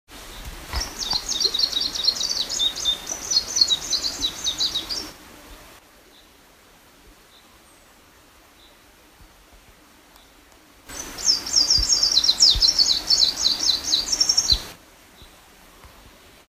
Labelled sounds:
Greenish Warbler (Phylloscopus trochiloides)
- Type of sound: song
- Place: Dølebråtbekken, Oslo kommune, Oslo, Norway
- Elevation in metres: 180
- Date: 2017-06-18 08:10